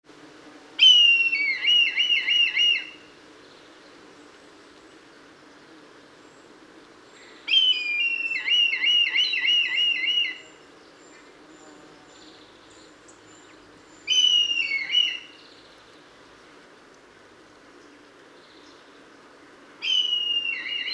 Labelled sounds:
Red Kite (Milvus milvus)
- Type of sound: begging call
- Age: juvenile
- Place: Västra Götaland, Sweden
- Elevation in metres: 160
- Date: 2013-07-26 11:27
- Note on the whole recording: Two juvenils on nest